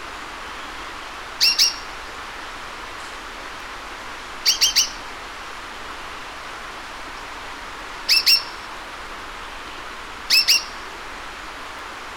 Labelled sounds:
Merida Tapaculo (Scytalopus meridanus)
- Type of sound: song